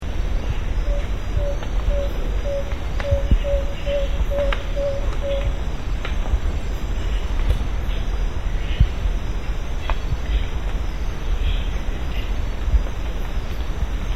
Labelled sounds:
Tawny-bellied Screech Owl (Megascops watsonii)
- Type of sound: song, short song
- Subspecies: usta
- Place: Bolivia Andrew's Camp, Noel Kempff Mercado NP, Santa Cruz, Bolivia
- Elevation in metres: 200
- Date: 1993-04-09 5:45